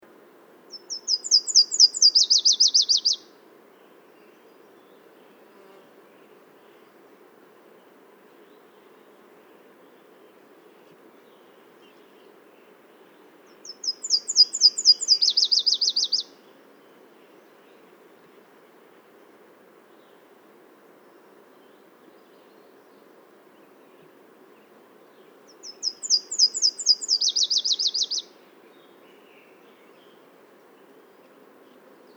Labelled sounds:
Nashville Warbler (Leiothlypis ruficapilla)
- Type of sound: call, song
- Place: upper Mosquito Ridge Rd, Placer County, California, United States
- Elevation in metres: 1200
- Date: 2020-05-06 11:30